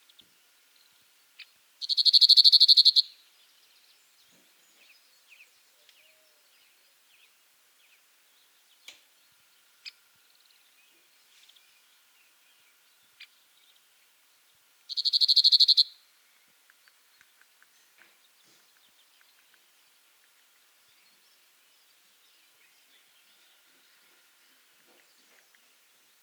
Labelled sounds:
Cirl Bunting (Emberiza cirlus)
- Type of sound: song